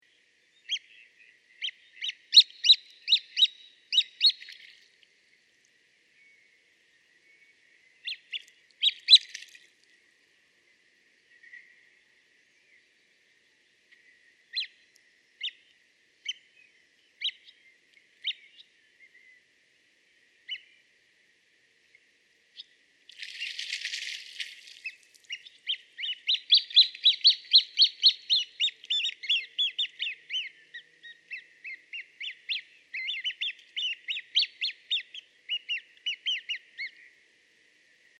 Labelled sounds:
Great Crested Grebe (Podiceps cristatus)
- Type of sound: call
- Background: Boerenzwaluw)
- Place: Molsbroek, Lokeren, Oost-Vlaanderen, Belgium
- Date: 2008-05-13 22:00